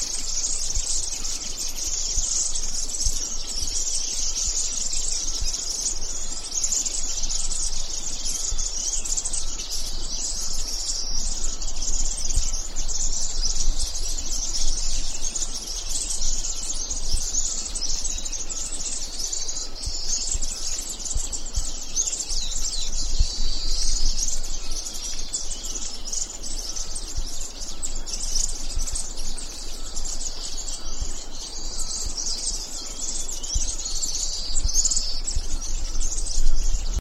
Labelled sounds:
Black-throated Parrotbill (Suthora nipalensis)
- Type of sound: call